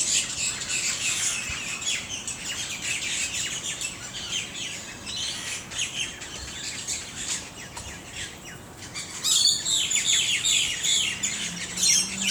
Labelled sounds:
Common Myna (Acridotheres tristis)